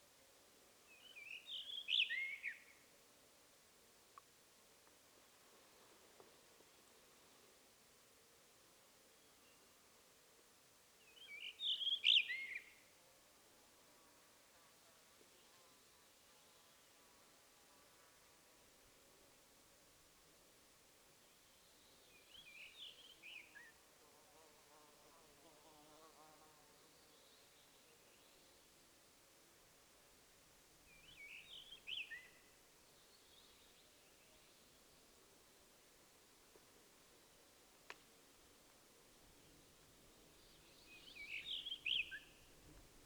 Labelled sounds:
Blue Rock Thrush (Monticola solitarius)
- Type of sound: song
- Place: Province de Boulemane, Fès-Meknès, Morocco
- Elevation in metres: 1200
- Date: 2019-05-12 07:00